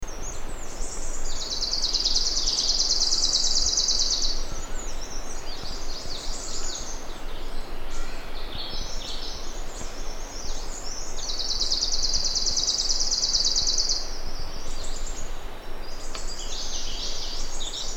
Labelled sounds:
Emei Leaf Warbler (Phylloscopus emeiensis)
- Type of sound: song
- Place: Foping Nature Reserve, Qinling Mountains, Shaanxi, China
- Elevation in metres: 1500
- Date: 2012-05-22 15:00
- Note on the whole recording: Not seen but based on comparison and sonogram appears to be this species